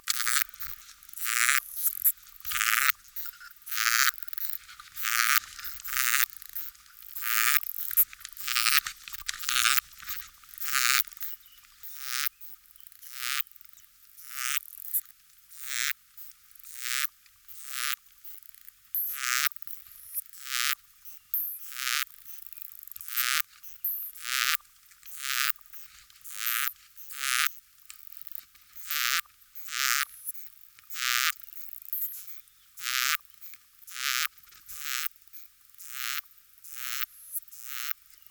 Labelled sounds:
Orbelicos Bright Bush-cricket (Poecilimon orbelicus)
- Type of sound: calling song
- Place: Kavalla, Pangaion mountains, Greece
- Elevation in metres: 1100
- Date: 1980-07-03